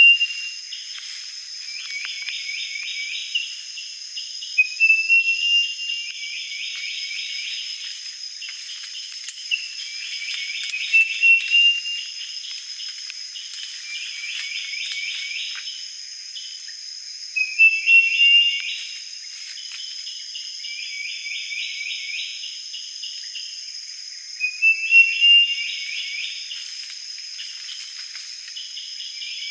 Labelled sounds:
Scaly-breasted Illadopsis (Illadopsis albipectus)
- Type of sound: song